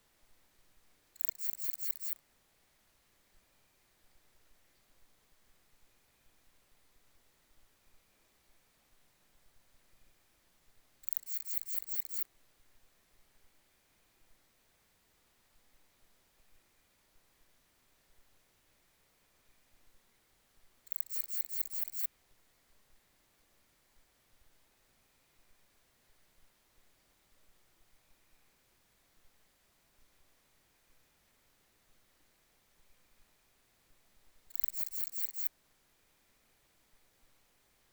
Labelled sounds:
Akarnanika Greek Bush-cricket (Parnassiana nigromarginata)
- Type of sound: calling song